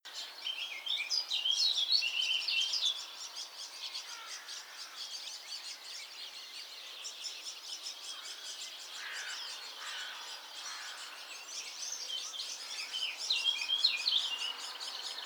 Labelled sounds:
Eurasian Blackcap (Sylvia atricapilla)
- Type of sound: song
- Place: Gedser, Danmarksgade, Denmark
- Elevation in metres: 8
- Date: 2017-05-21 05:59
- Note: Filtering option 'high pass' used in Audacity